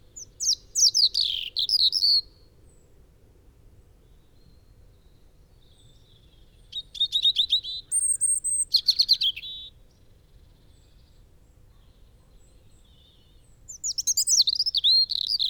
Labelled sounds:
European Robin (Erithacus rubecula)
- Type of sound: song